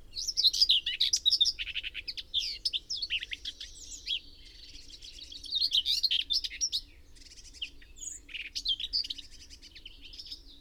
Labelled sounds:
Common Whitethroat (Curruca communis)
- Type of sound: song